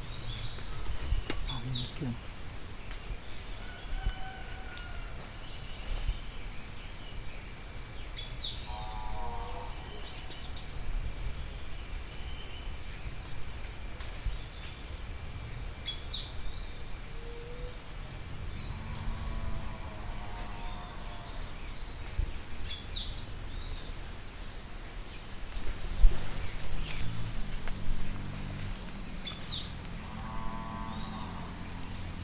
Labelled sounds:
Striolated Manakin (Machaeropterus striolatus)
- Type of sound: song